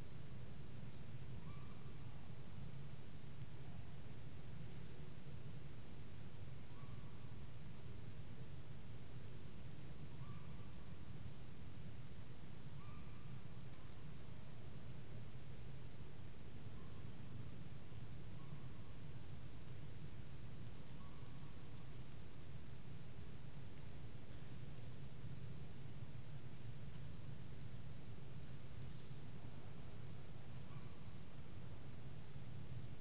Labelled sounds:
Tawny Owl (Strix aluco)
- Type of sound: call